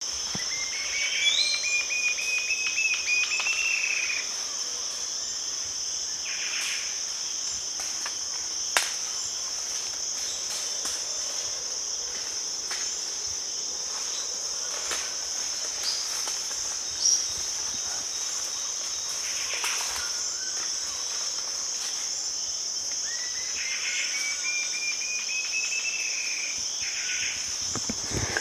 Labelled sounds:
White-chinned Jacamar (Galbula tombacea)
- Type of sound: song
- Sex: male
- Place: Uarini, State of Amazonas, Brazil
- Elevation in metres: 40
- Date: 2018-04-05 08:00